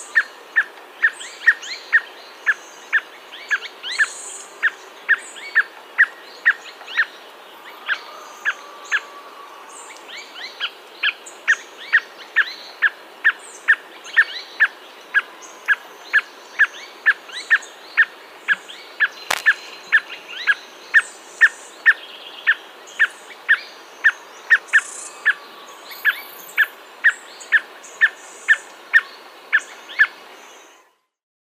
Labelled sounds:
Blackish Tapaculo (Scytalopus latrans)
- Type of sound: song